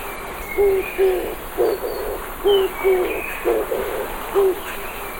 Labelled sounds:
Oriental Turtle Dove (Streptopelia orientalis)
- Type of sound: song
- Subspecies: orientalis
- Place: Foping Nature Reserve, Qinling Mountains, Shaanxi, China
- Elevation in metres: 1600
- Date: 2015-05-27 08:30